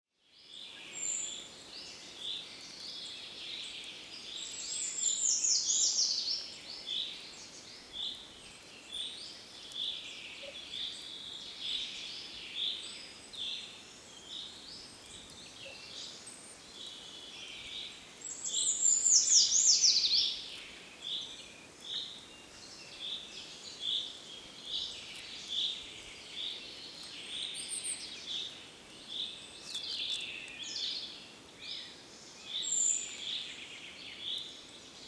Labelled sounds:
Eurasian Treecreeper (Certhia familiaris)
- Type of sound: song
- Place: Pidhirne, Irshavs'kyi district, Zakarpattia Oblast, Ukraine
- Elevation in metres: 850
- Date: 2023-05-05 09:15